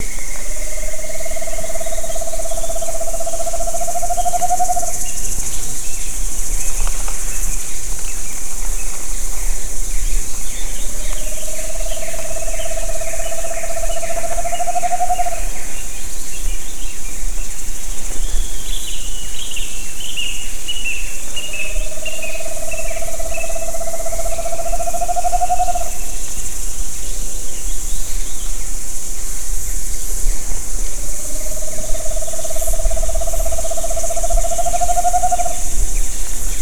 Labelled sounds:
Undulated Antpitta (Grallaria squamigera)
- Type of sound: song
- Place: Finca La Labrandera, Soatá, Boyacá, Colombia
- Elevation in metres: 3000
- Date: 2019-05-04 5:35